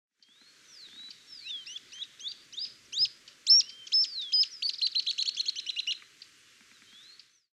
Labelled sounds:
Rock Earthcreeper (Ochetorhynchus andaecola)
- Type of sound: song
- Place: Cuesta de Obispo road, Salta, Argentina
- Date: 2013-10-15 07:00